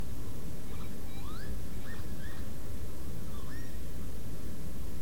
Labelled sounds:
Northern Lapwing (Vanellus vanellus)
- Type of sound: nocturnal flight call, song
- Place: Bempton, East Riding of Yorkshire, England, United Kingdom
- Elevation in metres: 70
- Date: 2023-05-06 00:40